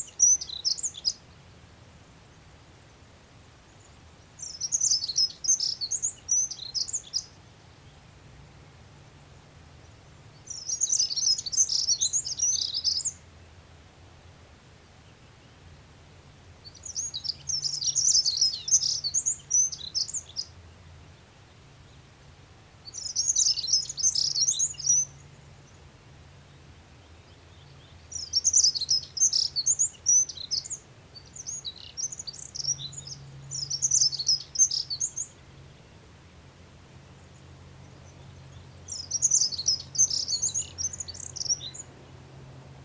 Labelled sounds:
Dunnock (Prunella modularis)
- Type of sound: song